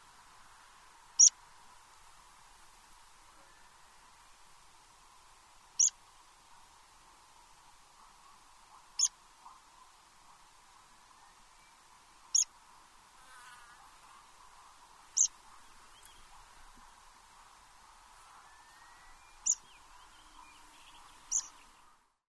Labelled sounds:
Water Pipit (Anthus spinoletta)
- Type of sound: call